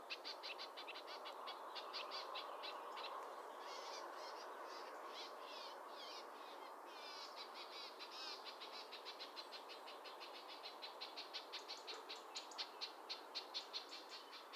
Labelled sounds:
Garden Warbler (Sylvia borin)
- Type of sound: alarm call
- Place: Ingarvsdammen, Falun, Dalarna, Sweden
- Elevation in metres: 140
- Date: 2017-07-02 03:24
- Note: Alarm calls from dense bushes. The same bird as XC543962